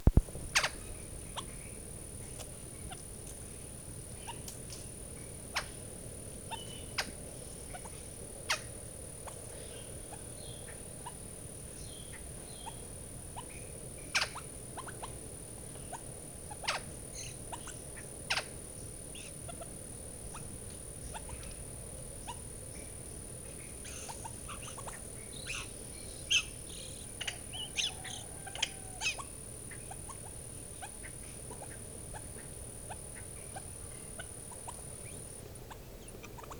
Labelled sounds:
White-throated Magpie-Jay (Calocitta formosa)
- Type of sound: call
- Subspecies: formosa
- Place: Barra de Potosí, Petatlán, Guerrero, Mexico
- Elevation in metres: 10
- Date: 2020-02-23 07:00
- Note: mic MA1Len 13, en tascam DR40x